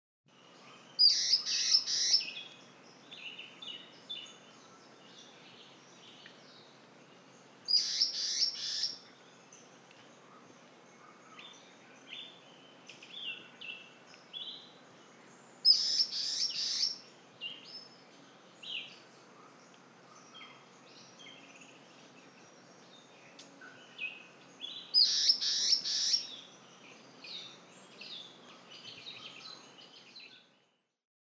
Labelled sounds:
Rufous-tailed Antbird (Drymophila genei)
- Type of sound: song
- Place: Paraibuna, São Paulo, Brazil
- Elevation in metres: 1300
- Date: 2016-11-20 11:00